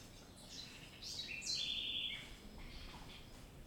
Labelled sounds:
Rufous-breasted Wren (Pheugopedius rutilus)
- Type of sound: call
- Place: Vereda Los Naranjos, Santa Marta, Magdalena, Colombia
- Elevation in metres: 10
- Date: 2017-10-01 06:30